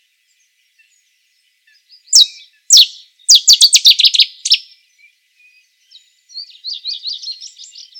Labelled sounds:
Cetti's Warbler (Cettia cetti)
- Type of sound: song
- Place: Sint-Agatha-Rode, Vlaams-Brabant, Vlaanderen, Belgium
- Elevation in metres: 30
- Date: 2021-03-08 08:00